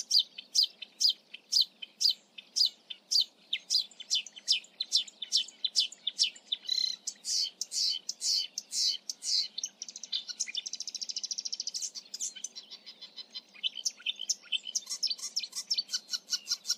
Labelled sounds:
Marsh Warbler (Acrocephalus palustris)
- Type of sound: song